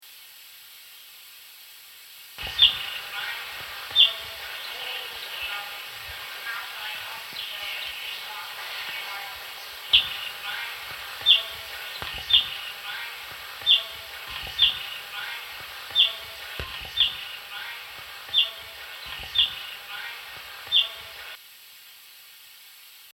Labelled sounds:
Bianchi's Warbler (Phylloscopus valentini)
- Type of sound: call
- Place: Cuc Phuong, Vietnam